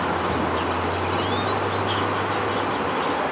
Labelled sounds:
Northern Lapwing (Vanellus vanellus)
- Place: Longgon, Chiayi County, Taiwan Province, Taiwan
- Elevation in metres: 0
- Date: 2021-01-18 11:27
- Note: HPF @ 300Hz and Normalized. Sony PCM-D100